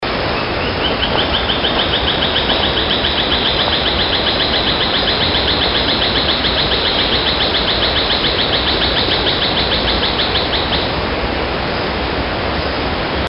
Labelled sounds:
Merida Tapaculo (Scytalopus meridanus)
- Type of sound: song
- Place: Buenos Aires, Morán, Lara, Venezuela
- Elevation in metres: 1900
- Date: 2018-12-15 06:38
- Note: Cultivo de eucaliptos, bosque nublado, sequía. Se presume Syctalopus griseicollis